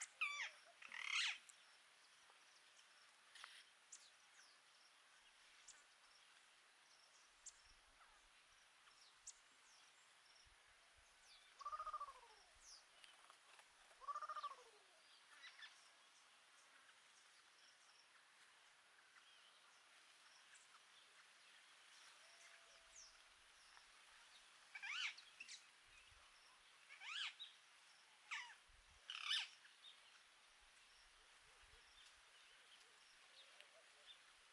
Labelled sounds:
Rose-ringed Parakeet (Psittacula krameri)